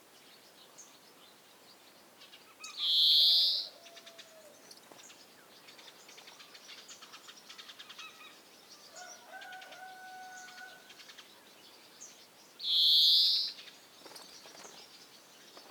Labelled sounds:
European Greenfinch (Chloris chloris)
- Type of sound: song